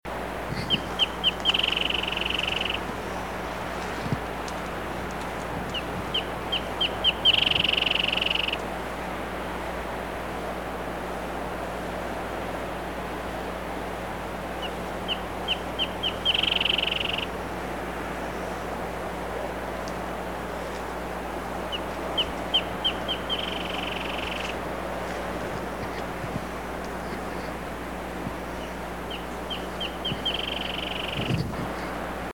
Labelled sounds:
Wrentit (Chamaea fasciata)
- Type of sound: song
- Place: Torrey Pines State Park, San Diego, California, United States
- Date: 1994-04-08